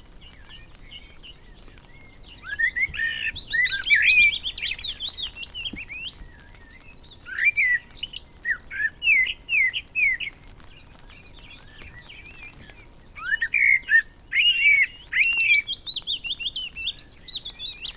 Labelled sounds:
Common Blackbird (Turdus merula)
- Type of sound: song